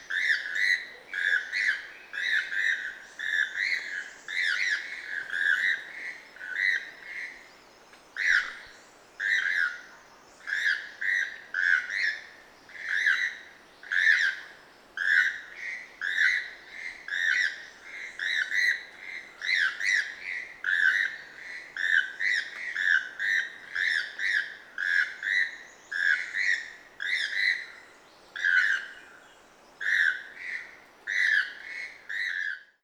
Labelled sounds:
Choco Toucan (Ramphastos brevis)
- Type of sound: song